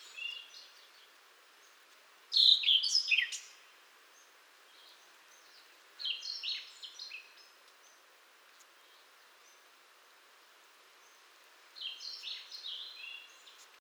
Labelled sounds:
Orange-billed Nightingale-Thrush (Catharus aurantiirostris)
- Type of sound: song